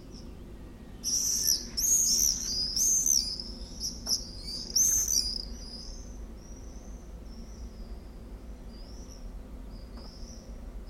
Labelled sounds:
Common Swift (Apus apus)
- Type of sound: song